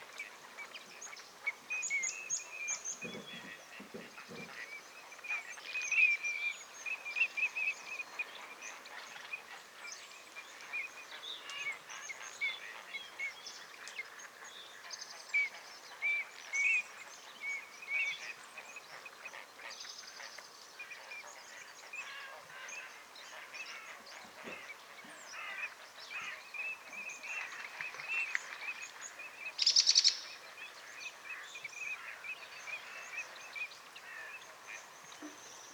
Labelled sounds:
Eurasian Teal (Anas crecca)
- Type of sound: call